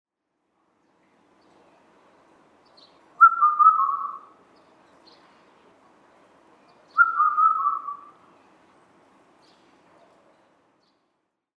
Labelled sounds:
Indian Cuckoo (Cuculus micropterus)
- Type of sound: song
- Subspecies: micropterus
- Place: Tianlin Community, Shanghai, China
- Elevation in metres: 10
- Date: 2021-05-28 07:30
- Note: Tascam DR-44WL as a birdsong monitor